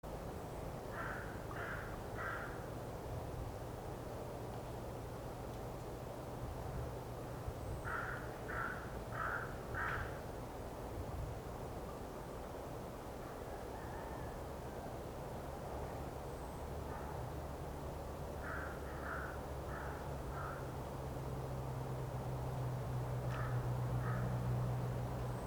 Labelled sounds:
Eastern Jungle Crow (Corvus levaillantii)
- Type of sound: call
- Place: Tambon Mae Win, Amphoe Mae Wang, Chang Wat Chiang Mai, Thailand
- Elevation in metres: 480
- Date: 2018-11-09 08:00